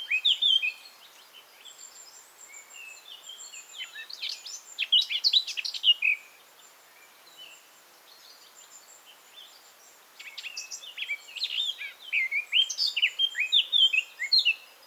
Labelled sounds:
Eurasian Blackcap (Sylvia atricapilla)
- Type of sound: song